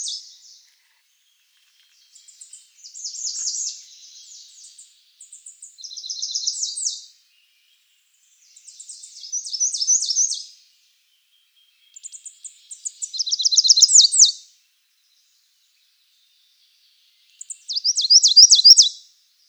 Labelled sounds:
American Redstart (Setophaga ruticilla)
- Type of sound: song